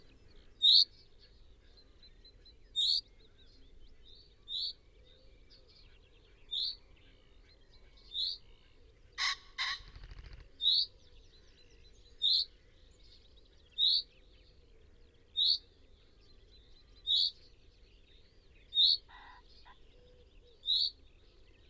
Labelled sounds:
Common Chaffinch (Fringilla coelebs)
- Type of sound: call
- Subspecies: coelebs
- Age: adult
- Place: Ryedale Disrict, (near Helperthorpe), North Yorkshire, England, United Kingdom
- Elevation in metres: 80
- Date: 2020-04-12 06:10
- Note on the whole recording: Chaffinch call ... dpa 4060s in parabolic to MixPre 3 ... not filtered ... background noise